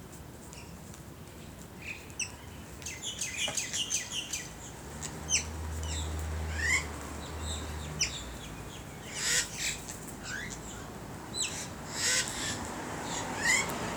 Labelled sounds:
Common Myna (Acridotheres tristis)
- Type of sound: song